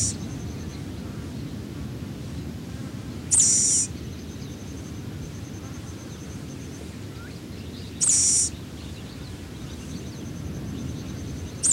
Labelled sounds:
Crimson-breasted Finch (Rhodospingus cruentus)
- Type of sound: song